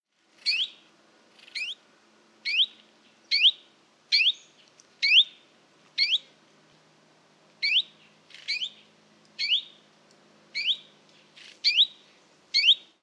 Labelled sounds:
Willow Warbler (Phylloscopus trochilus)
- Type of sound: call
- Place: Åsmyran, Umeå, Västerbottens län, Sweden
- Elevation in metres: 50
- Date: 2022-08-10 07:00